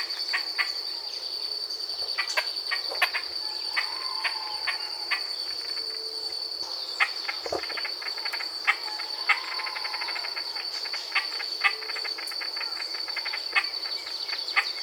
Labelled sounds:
Henna-capped Foliage-gleaner (Clibanornis rectirostris)